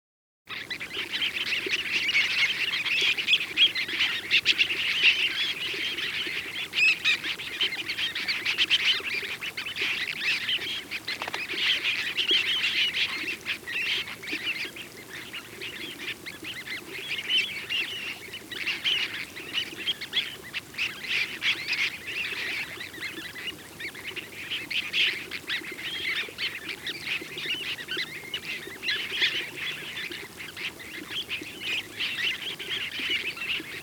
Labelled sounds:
Dunlin (Calidris alpina)
- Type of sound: call
- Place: Snettisham RSPB Reserve, Norfolk, England, United Kingdom
- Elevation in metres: 0
- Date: 1989-09-17 01:00
- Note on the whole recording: calls from feeding flock on coastal mud; unprocessed